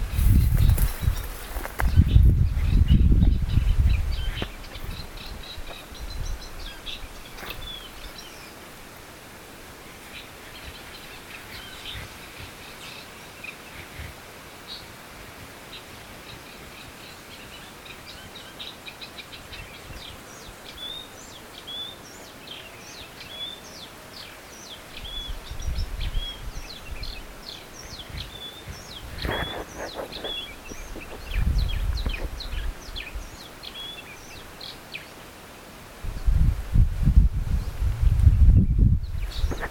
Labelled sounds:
Marsh Warbler (Acrocephalus palustris)
- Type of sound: song